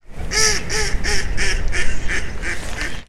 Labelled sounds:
Mallard (Anas platyrhynchos)
- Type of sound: call
- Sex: female
- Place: Genova Voltri, Liguria, Italy
- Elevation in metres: 0
- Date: 2020-12-27 14:44
- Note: Recorded using Wildlife Acoustics SM4